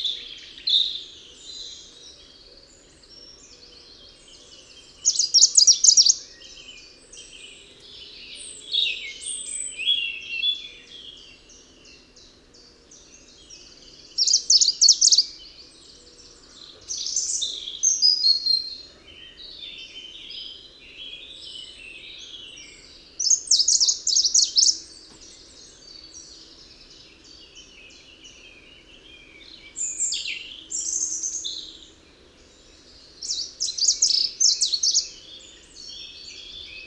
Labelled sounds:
Green Warbler (Phylloscopus nitidus)
- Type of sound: song